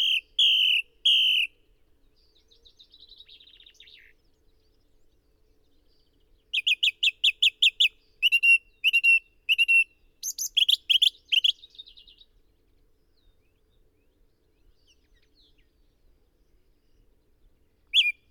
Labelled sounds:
Song Thrush (Turdus philomelos)
- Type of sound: song